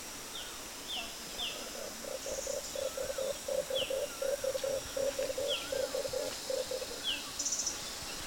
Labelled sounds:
Red Collared Dove (Streptopelia tranquebarica)
- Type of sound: song
- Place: Sabsadao Station, Thablan National Park, Thailand
- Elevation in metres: 280
- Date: 2014-03-11 10:00
- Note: One in big tree, in open forest east of ranger station